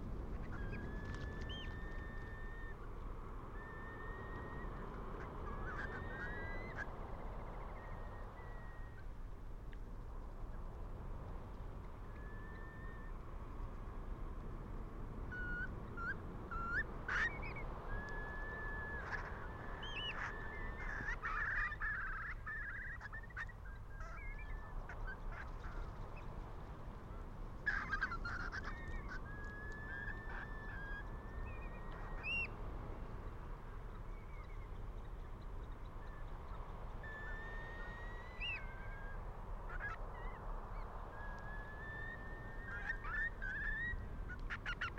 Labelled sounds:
Eurasian Whimbrel (Numenius phaeopus)
- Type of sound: call